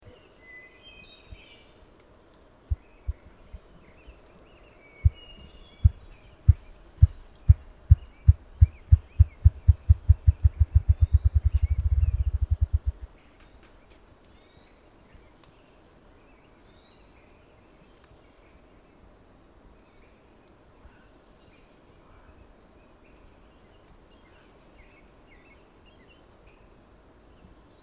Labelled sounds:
Ruffed Grouse (Bonasa umbellus)
- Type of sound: drumming
- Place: Red Spruce Knob, Pocohantas Co., West Virginia, United States
- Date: 2010-05-04 06:00